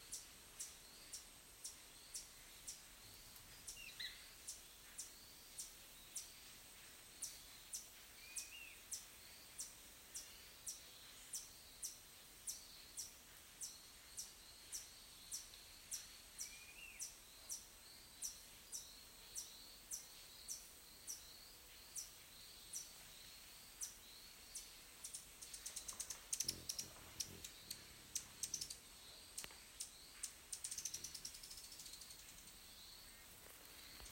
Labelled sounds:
Crowned Woodnymph (Thalurania colombica)
- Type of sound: call
- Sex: male
- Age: adult
- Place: Parque Nacional San Lorenzo, Colón, Panamá, Panama
- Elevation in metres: 140
- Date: 2021-04-21 09:30
- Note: Male was perched about 2.5m high and 2m away from me. Then it flew directly at me giving rapid calls!